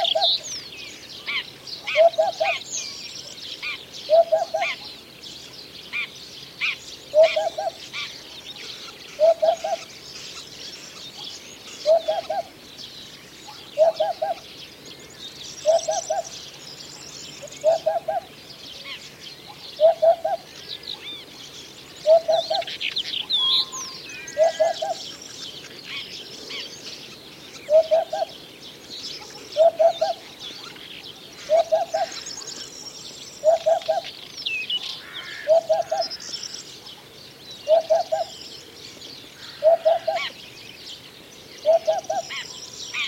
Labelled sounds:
Eurasian Hoopoe (Upupa epops)
- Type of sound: song